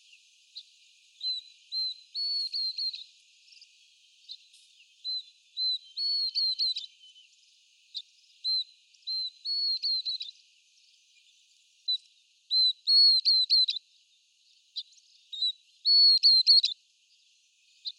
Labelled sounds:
Northern Beardless Tyrannulet (Camptostoma imberbe)
- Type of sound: song